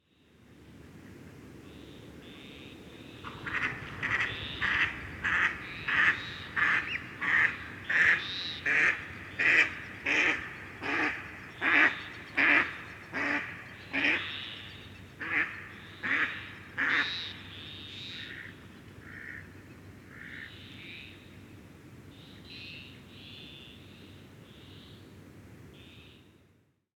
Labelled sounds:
Pacific Black Duck (Anas superciliosa)
- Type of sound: call
- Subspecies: superciliosa
- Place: Gilgai Wetland, Pilliga, New South Wales, Australia
- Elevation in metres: 220
- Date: 2020-06-28 03:30